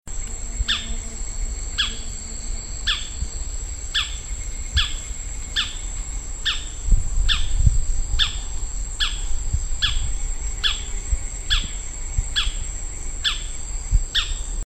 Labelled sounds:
Saffron-crested Tyrant-Manakin (Neopelma chrysocephalum)
- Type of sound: call?
- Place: Allpahuayo-Mishana Reserve, Loreto, Peru
- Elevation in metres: 100
- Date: 2006-10-07 10:00
- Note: Part of a longer recording of 2.5 inutes during which the bird called continuously